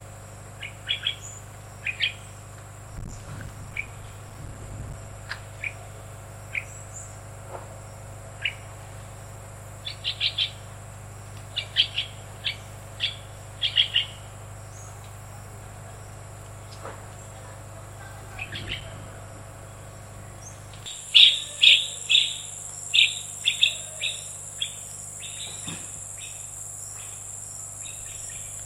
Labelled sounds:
Asian Red-eyed Bulbul (Pycnonotus brunneus)
- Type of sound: call
- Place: Borneo Rainforest Lodge, Danum Valley, Sabah, Borneo, Malaysia
- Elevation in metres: 170
- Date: 2015-01-14 08:30